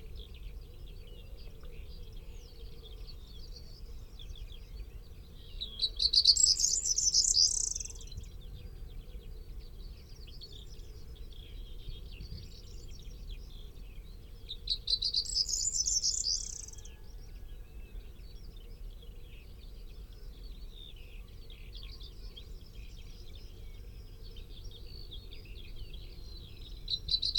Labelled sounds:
Corn Bunting (Emberiza calandra)
- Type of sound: song